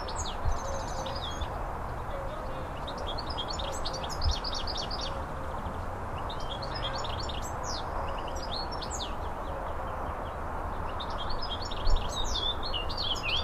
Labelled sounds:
European Goldfinch (Carduelis carduelis)